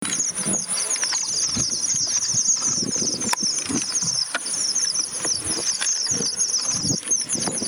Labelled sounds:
Red Avadavat (Amandava amandava)
- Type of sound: call
- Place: Wakema (near Shwelaung), Myaungmya, Ayeyarwady, Myanmar
- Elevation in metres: 0
- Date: 2018-08-16 09:00